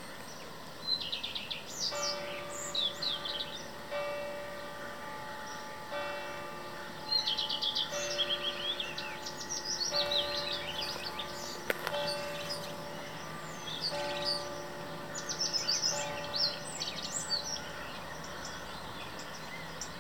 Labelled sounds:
Common Redstart (Phoenicurus phoenicurus)